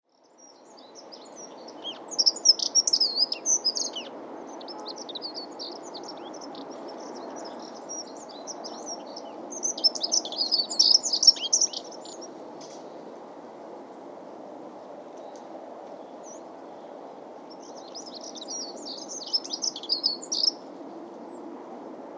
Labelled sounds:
Dunnock (Prunella modularis)
- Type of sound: song
- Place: Enseada de Espiñeiro, Arousa, Pontevedra, Galicia, Spain
- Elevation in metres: 0
- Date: 2022-01-28 18:30
- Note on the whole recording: Three males singing. HPF 300